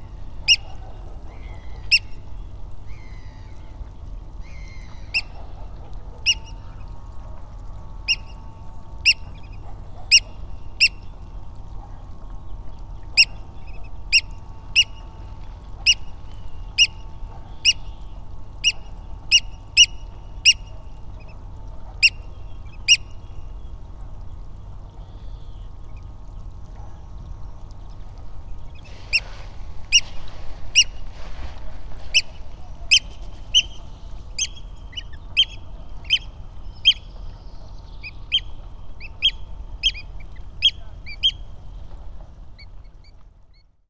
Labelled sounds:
Eurasian Oystercatcher (Haematopus ostralegus)